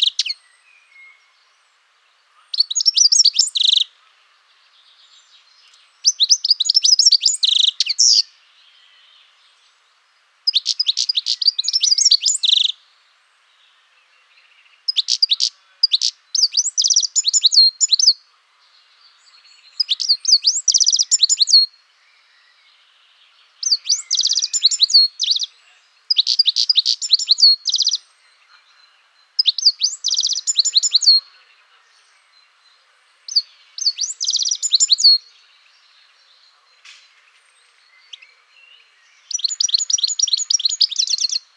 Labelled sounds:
European Goldfinch (Carduelis carduelis)
- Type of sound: song